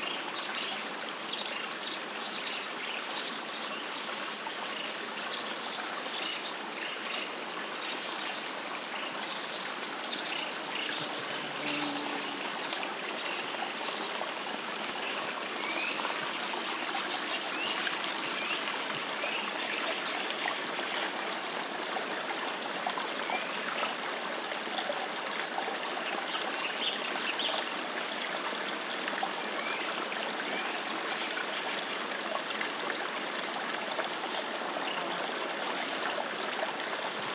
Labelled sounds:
White-crowned Forktail (Enicurus leschenaulti)
- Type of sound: call